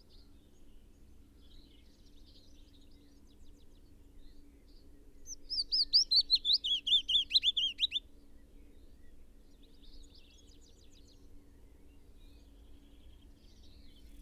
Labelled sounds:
Willow Warbler (Phylloscopus trochilus)
- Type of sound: song